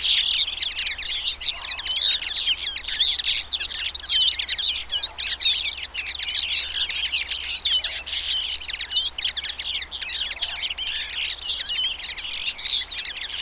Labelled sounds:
Common Linnet (Linaria cannabina)
- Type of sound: subsong